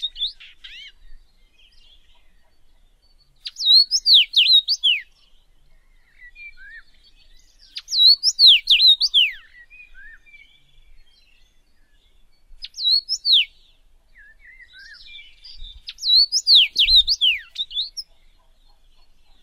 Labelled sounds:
Common Rosefinch (Carpodacus erythrinus)
- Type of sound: song